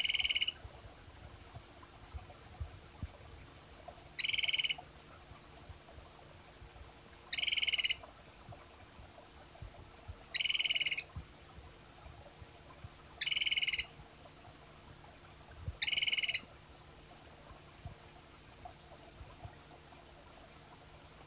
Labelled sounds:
Brown-rumped Tapaculo (Scytalopus latebricola)